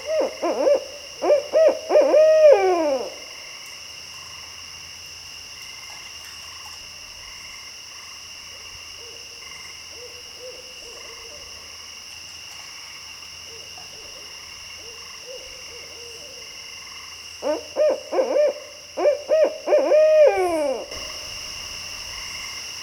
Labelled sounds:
Barred Owl (Strix varia)
- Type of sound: call